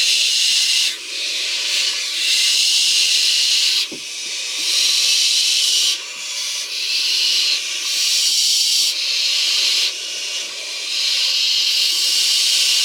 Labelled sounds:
Western Barn Owl (Tyto alba)
- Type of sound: begging call